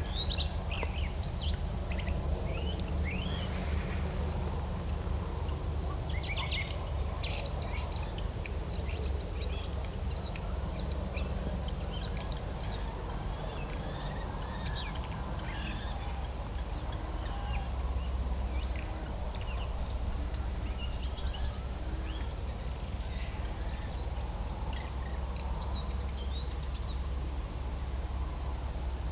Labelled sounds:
Common Redstart (Phoenicurus phoenicurus)
- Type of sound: song